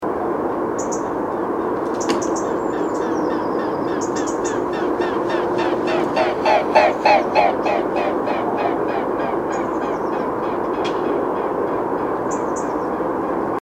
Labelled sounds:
Mute Swan (Cygnus olor)
- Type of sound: wing beats
- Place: Thurrock (near Chafford Hundred), Essex, England, United Kingdom
- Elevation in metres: 30
- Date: 2017-08-16 05:30